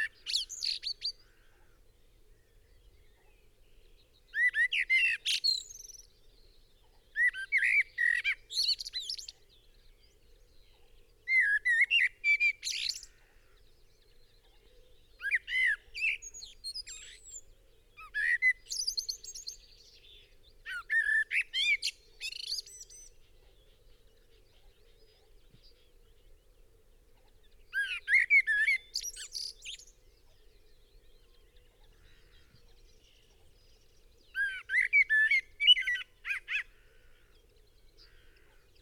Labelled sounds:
Common Blackbird (Turdus merula)
- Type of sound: song